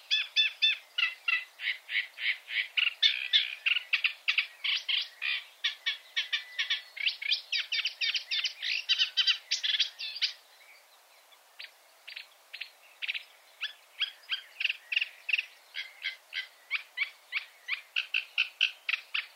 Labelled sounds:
Eurasian Reed Warbler (Acrocephalus scirpaceus)
- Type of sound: song